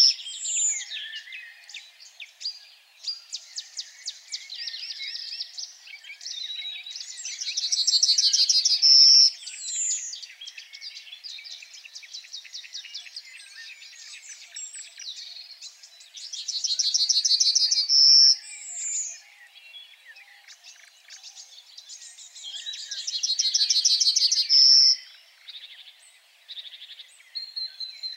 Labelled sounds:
Yellowhammer (Emberiza citrinella)
- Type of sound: song